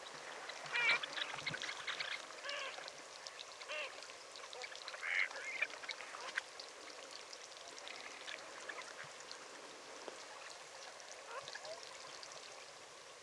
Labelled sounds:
Red-necked Phalarope (Phalaropus lobatus)
- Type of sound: call
- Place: Tsagaan Burgaasanii Hüryee, Zereg, Khovd, Mongolia
- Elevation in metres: 1100
- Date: 2022-09-02 17:30